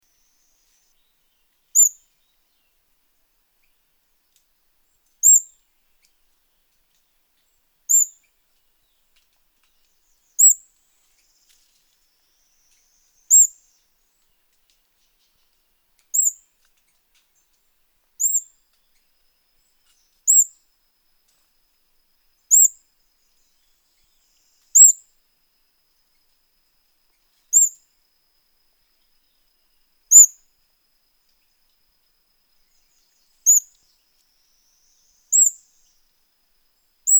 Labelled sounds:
Scarlet-breasted Fruiteater (Pipreola frontalis)
- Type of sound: call
- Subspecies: squamipectus
- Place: Tepui Trail, Cabañas Yankuam, Zamora-Chinchipe, Ecuador
- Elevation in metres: 1550
- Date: 2011-08-12 08:45
- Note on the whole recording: natural vocalization; calls from a foraging female bird